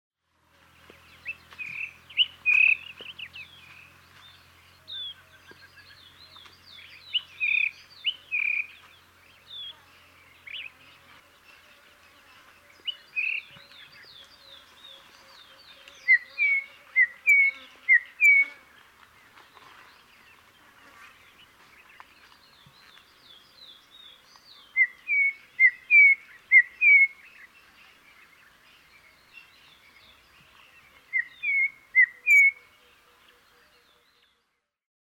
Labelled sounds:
Spotted Palm Thrush (Cichladusa guttata)
- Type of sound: song
- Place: Near Lembeni, Kilimanjaro, Tanzania
- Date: 2019-10-31 09:30
- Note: Song with mimicry e.g. Greater Honeyguide